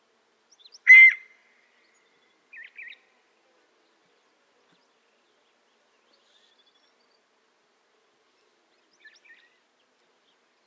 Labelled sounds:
Scaled Quail (Callipepla squamata)